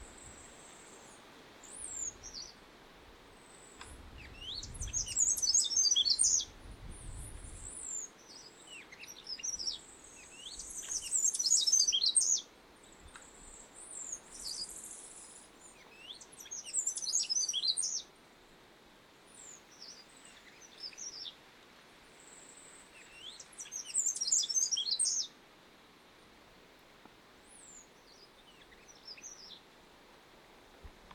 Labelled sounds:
Mountain Wren (Troglodytes solstitialis)
- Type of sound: song
- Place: Florida, Departamento de Santa Cruz, Bolivia
- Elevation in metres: 2100
- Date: 2021-03-09 10:49